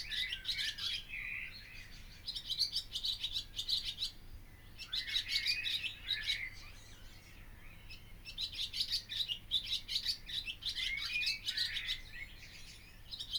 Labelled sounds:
Barn Swallow (Hirundo rustica)
- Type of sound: song